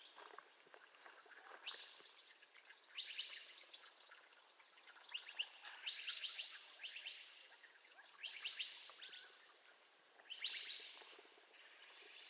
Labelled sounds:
Curve-billed Thrasher (Toxostoma curvirostre)